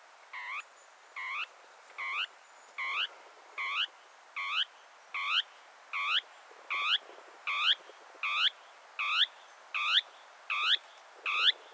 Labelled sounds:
Dusky Tapaculo (Scytalopus fuscus)
- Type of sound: song
- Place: Administración - Reserva Nacional El Yali, Chile
- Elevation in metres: 10
- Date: 2017-04-30 14:00
- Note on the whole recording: the bird decreased the pitch of the series when a fired-eyed deacon came closer